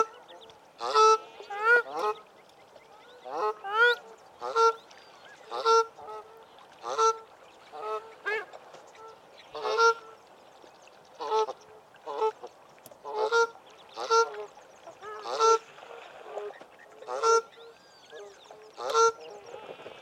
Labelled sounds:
South African Shelduck (Tadorna cana)
- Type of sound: call
- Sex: female, male
- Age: adult
- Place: Makana Local Municipality (near Makhanda), Sarah Baartman District Municipality, Eastern Cape, South Africa
- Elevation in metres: 600
- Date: 2023-03-27 09:00
- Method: in the hand
- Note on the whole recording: Several South African Shelducks were swimming in a settling pond and calling in the early morning in autumn